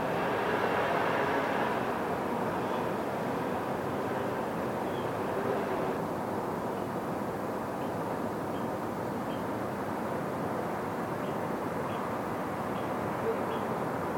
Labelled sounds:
Eurasian Oystercatcher (Haematopus ostralegus)
- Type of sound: nocturnal flight call